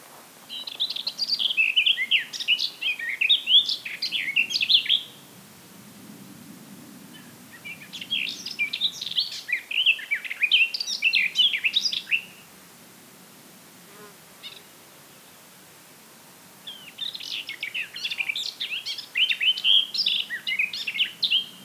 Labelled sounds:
Garden Warbler (Sylvia borin)
- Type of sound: song
- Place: Hoya de Huesca/Plana de Uesca (near Ayerbe), Huesca, Aragon, Spain
- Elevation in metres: 1300
- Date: 2020-07-04 14:00